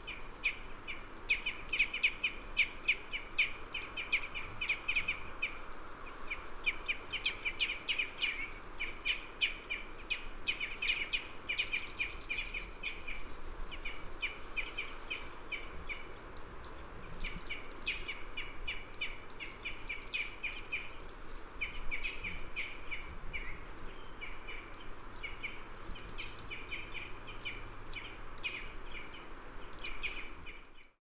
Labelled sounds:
Red Crossbill (Loxia curvirostra)
- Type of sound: flight call